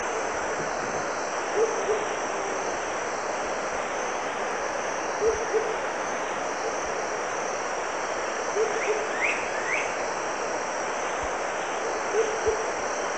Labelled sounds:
Lesson's Motmot (Momotus lessonii)
- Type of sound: song
- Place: Palenque ruins, Chiapas, Mexico
- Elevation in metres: 50
- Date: 1998-11-21 07:00
- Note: ID certainty 100%. (Archiv. tape 70 side B track 13 seq. A)